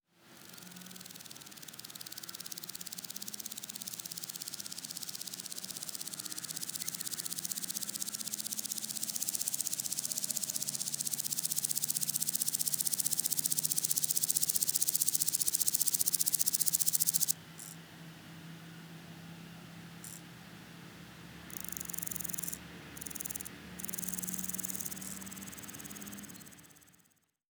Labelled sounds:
Woodland Grasshopper (Omocestus rufipes)
- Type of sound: calling song
- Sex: male
- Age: adult
- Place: Cordes-sur-Ciel, Tarn, Occitanie, France
- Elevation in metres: 180
- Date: 2022-11-12 14:55
- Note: High-pass filtered. d100 +so.2 stereo (em258)